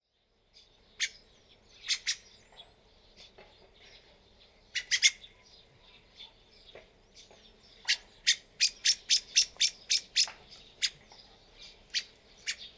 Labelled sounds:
Dusky Thrush (Turdus eunomus)
- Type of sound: alarm call
- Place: Muraviovka Park, Russian Federation
- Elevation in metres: 120
- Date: 2016-05-09 11:59
- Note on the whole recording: Alarm calls because of an Oriental Scops Owl perched in a tree